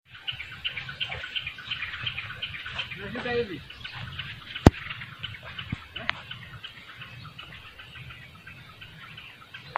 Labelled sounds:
Stripe-faced Greenbul (Arizelocichla striifacies)
- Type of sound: call
- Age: adult
- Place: Loitokitok forest near the outward bound school, Kenya
- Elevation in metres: 1800
- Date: 2021-05-08 14:17
- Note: heard near a wooded stream